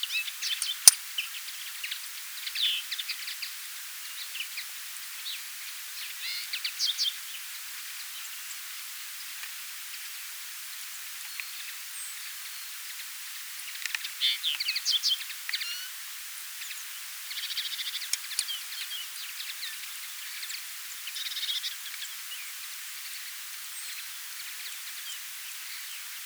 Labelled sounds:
Common Linnet (Linaria cannabina)